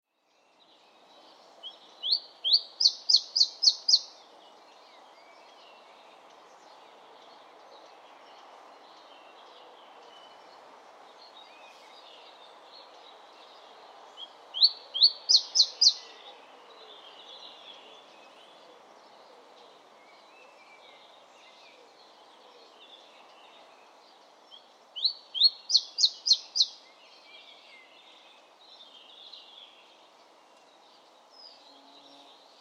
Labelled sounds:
Iberian Chiffchaff (Phylloscopus ibericus)
- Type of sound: subsong
- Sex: male
- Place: A Aguieira, Porto do Son, Galicia, Spain
- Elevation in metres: 0
- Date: 2022-03-28 17:00
- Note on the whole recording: Incomplete verses. The last part its omitted